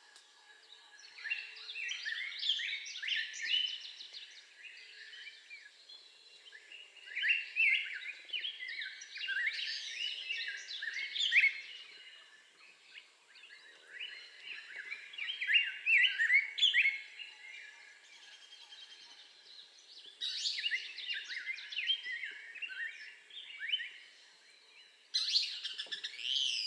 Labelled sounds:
Thick-billed Kingbird (Tyrannus crassirostris)
- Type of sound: call
- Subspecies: pompalis
- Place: Minas Nuevas, Álamos, Sonora, Mexico
- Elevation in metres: 400
- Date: 2018-07-20 05:22